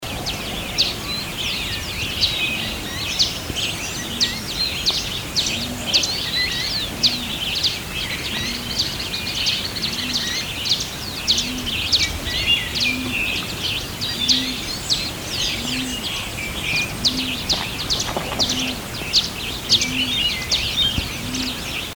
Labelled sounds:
Common Bush Tanager (Chlorospingus flavopectus)
- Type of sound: song
- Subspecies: argentinus
- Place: Chuquisaca: Virquipampa Campamento, 14.2 km SE Padilla, Bolivia
- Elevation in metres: 2630
- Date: 2023-01-16 05:38